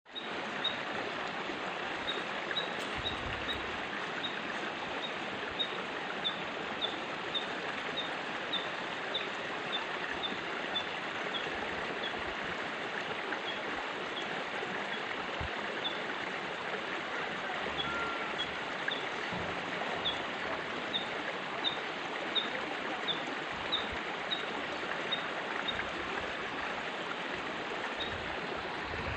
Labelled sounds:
Olive Sunbird (Cyanomitra olivacea)
- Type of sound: call
- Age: adult
- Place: Chama forest, Meru, Arusha Region, Tanzania
- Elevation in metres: 1300
- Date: 2020-10-22 19:10
- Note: noise of running water in the background